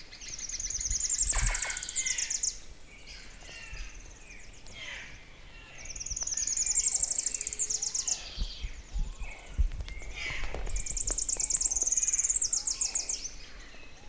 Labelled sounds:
Tropical Parula (Setophaga pitiayumi)
- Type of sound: song